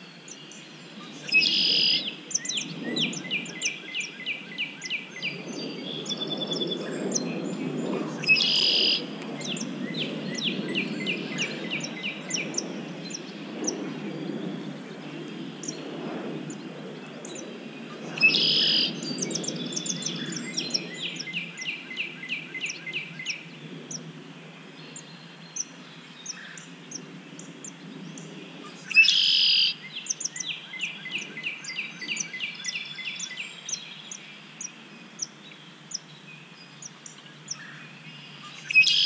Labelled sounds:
Red-winged Blackbird (Agelaius phoeniceus)